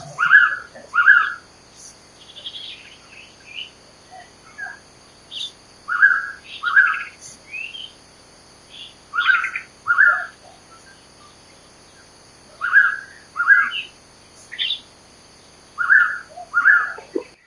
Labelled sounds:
Blue-winged Pitta (Pitta moluccensis)
- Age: adult
- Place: Kranji Marshes, Singapore
- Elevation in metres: 10
- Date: 2021-06-06 07:33
- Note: Calling from the above, on the branch of a tall tree